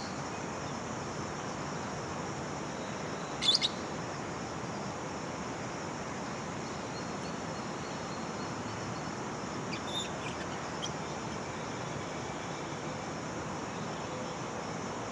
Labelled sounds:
Rosy-faced Lovebird (Agapornis roseicollis)
- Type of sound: call